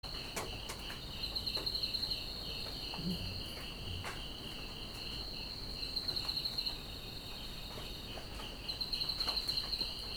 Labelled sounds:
Brown Fish Owl (Ketupa zeylonensis)
- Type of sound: call
- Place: Tambon Mae Win, Amphoe Mae Wang, Chang Wat Chiang Mai, Thailand
- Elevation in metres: 550
- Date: 2018-11-01 02:00
- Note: call on 3 sec